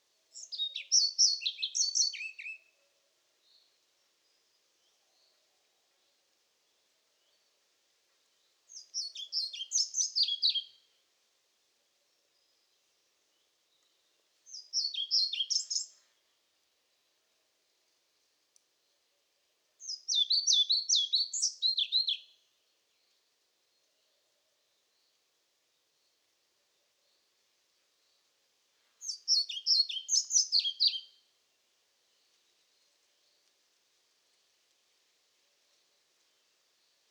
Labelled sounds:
European Pied Flycatcher (Ficedula hypoleuca)
- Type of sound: song